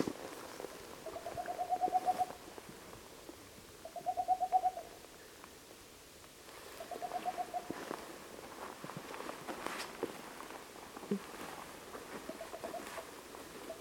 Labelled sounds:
Boreal Owl (Aegolius funereus)
- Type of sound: song